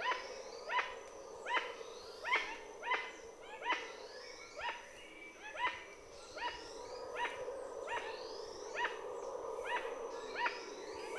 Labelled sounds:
Crested Guan (Penelope purpurascens)
- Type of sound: song
- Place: Bosque de Don Gregorio, Vereda Caribabare, Tame, Arauca, Colombia
- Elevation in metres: 280
- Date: 2015-03-29 06:10
- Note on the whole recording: Five birds eating fruits. ID accurancy: 100%. Habitat: Second growth forest and Morichal. Distance to mic: 25 m. Tascam DR-100MKII, Sennheiser ME66. Reference: 150329_2211